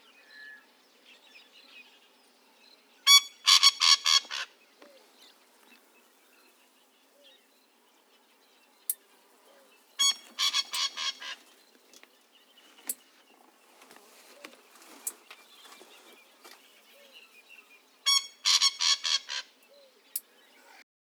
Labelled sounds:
Coqui Francolin (Campocolinus coqui)